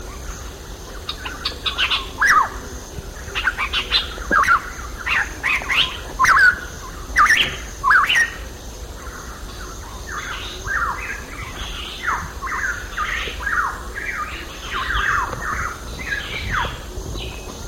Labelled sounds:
Northern Variable Pitohui (Pitohui kirhocephalus)
- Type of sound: song
- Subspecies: meyeri
- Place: Waropen Atas, Papua, Indonesia
- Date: 2007-04-29 06:25